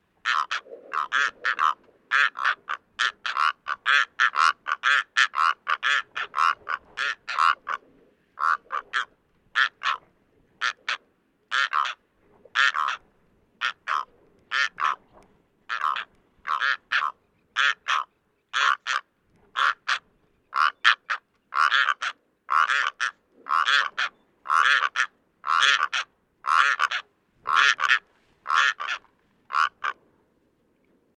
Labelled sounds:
Karoo Korhaan (Eupodotis vigorsii)
- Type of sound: call